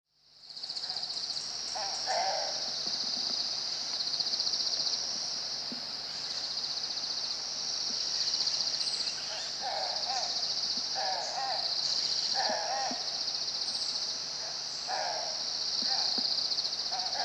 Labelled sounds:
Rufous Hornbill (Buceros hydrocorax)
- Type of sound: call
- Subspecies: hydrocorax
- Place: Queson National Park, Luzon, Philippines